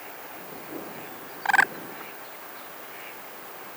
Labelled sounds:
Common Moorhen (Gallinula chloropus)
- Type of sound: call, rolled call
- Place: Gif-sur-Yvette, Essonne, Île-de-France, France
- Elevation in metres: 70
- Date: 2020-03-01 19:30